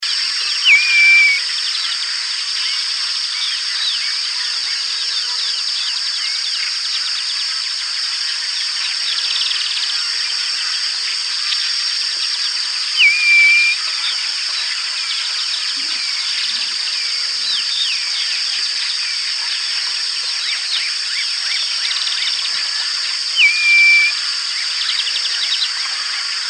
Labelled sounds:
Scarlet-headed Blackbird (Amblyramphus holosericeus)
- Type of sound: call
- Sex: male
- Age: adult
- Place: Pousada Piuval, Transpantaneira km 12, MT, Brazil
- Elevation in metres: 120
- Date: 2006-10-07 05:45